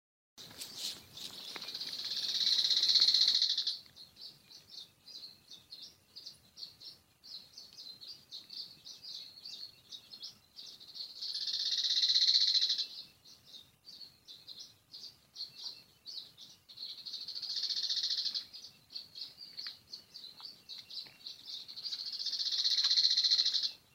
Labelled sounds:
Flammulated Treehunter (Thripadectes flammulatus)
- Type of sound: song
- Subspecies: flammulatus
- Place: above RNA El Dorado, Sierra de Santa Marta, Magdalena, Colombia
- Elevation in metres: 2600
- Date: 2016-04-05 07:30
- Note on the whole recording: Same individual as in XC316467